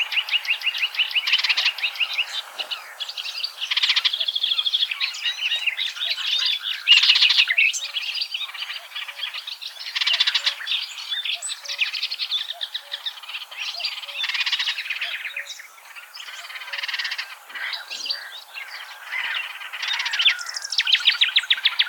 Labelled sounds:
Melodious Warbler (Hippolais polyglotta)